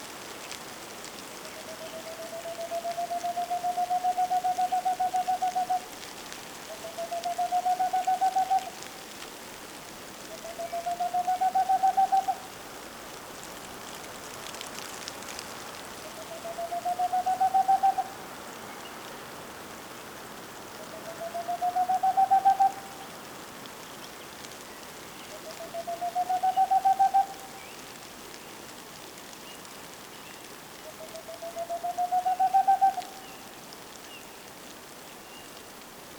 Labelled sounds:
Boreal Owl (Aegolius funereus)
- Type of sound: song
- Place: Grande-Rivière Château, Jura, Bourgogne-Franche-Comté, France
- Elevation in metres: 1100
- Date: 2021-04-09 23:00